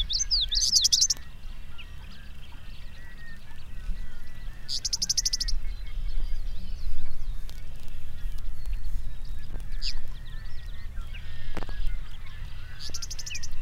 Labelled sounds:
Eastern Meadowlark (Sturnella magna)
- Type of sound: call